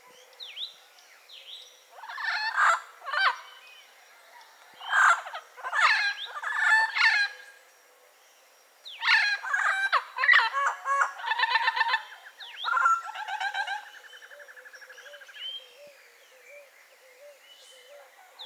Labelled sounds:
Yellow-crowned Amazon (Amazona ochrocephala)
- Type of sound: call